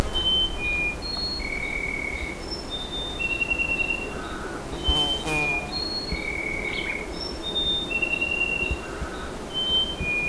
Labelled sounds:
Chestnut-breasted Wren (Cyphorhinus thoracicus)
- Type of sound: song
- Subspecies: thoracicus
- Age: adult
- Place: Trocha Mono, Reserva Abra Patricia-Alto Nieva, Amazonas, Peru
- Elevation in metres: 2300
- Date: 2022-11-15 05:30